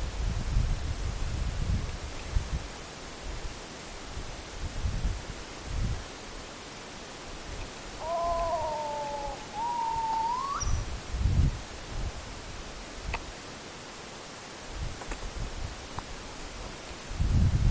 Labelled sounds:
Zino's Petrel (Pterodroma madeira)
- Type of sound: song